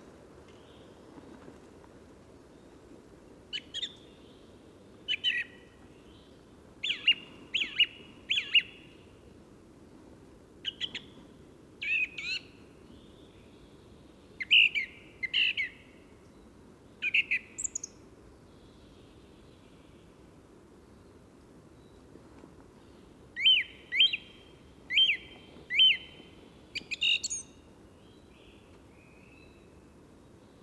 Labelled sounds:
Song Thrush (Turdus philomelos)
- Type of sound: song